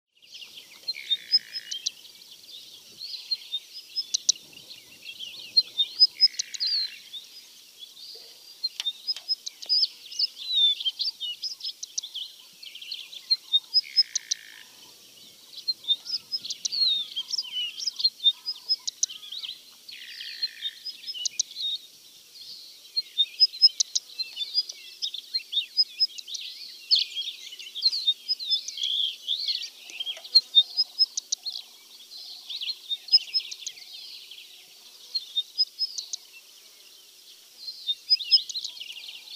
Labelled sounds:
Cloud Cisticola (Cisticola textrix)
- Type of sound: song
- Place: South of Swellendam, Western Cape, South Africa
- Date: 2017-09-28 17:00